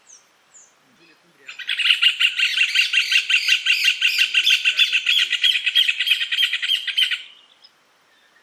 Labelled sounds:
Rufous Hornero (Furnarius rufus)
- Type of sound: song
- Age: adult
- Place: Itauçu, Fazenda Serrinha-Goiás, Brazil
- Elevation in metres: 850
- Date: 2022-07-07 7:41